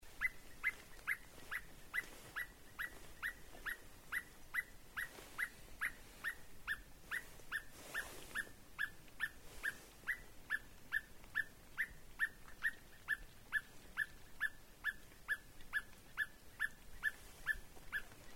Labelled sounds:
Blackish Tapaculo (Scytalopus latrans)
- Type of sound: song
- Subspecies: latrans
- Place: Ventanas Peak Road, Jardin, Antioquia, W Andes, Colombia
- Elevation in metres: 2800
- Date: 2013-02-01 07:00